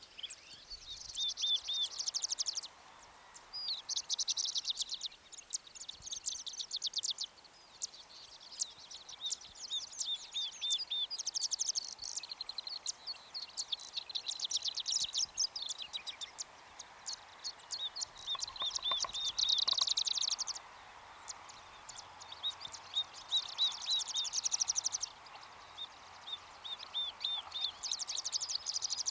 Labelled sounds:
Singing Bush Lark (Mirafra cantillans)
- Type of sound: song
- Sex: male
- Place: Al Husayni, Sabyaa, Jazan, Saudi Arabia
- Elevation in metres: 60
- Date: 2021-05-15 06:30